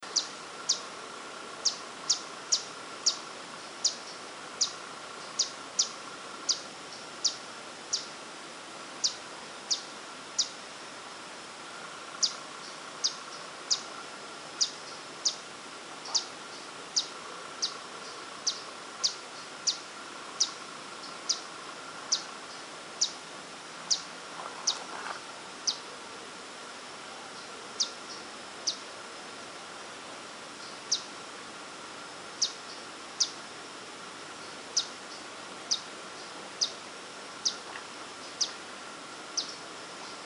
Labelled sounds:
Mangrove Warbler (Setophaga petechia)
- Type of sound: call
- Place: Medellín, Veracruz, Mexico
- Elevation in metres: 20
- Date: 2019-01-17 08:30
- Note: Amplificado 15db y filtro HP